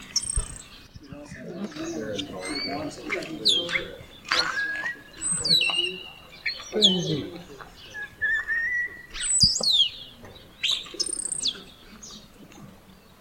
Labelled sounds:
Spotless Starling (Sturnus unicolor)
- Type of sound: call
- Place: Province de Chtouka Ait Baha, Souss Massa, Morocco
- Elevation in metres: 0
- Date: 2018-11-14 10:30